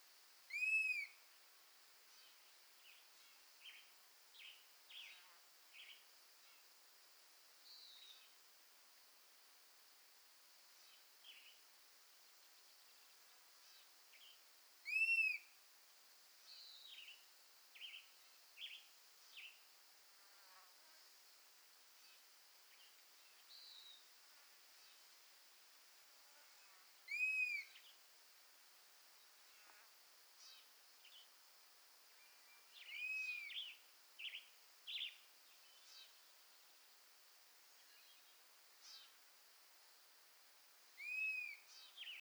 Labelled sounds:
Dusky-capped Flycatcher (Myiarchus tuberculifer)
- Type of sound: call